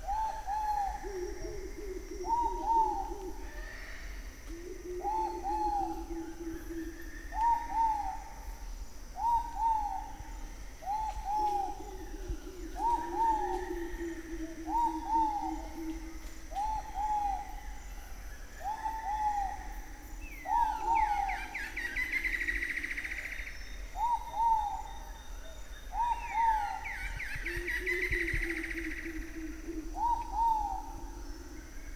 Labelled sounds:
Ivory-breasted Pitta (Pitta maxima)
- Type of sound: call